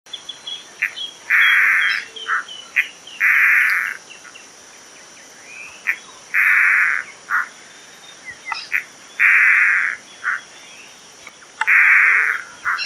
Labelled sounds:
Mato Grosso Antbird (Cercomacra melanaria)
- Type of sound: song
- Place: Pouso Alegre, Poconé, Mato Grosso, Brazil
- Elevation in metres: 120
- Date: 2017-10-16 08:33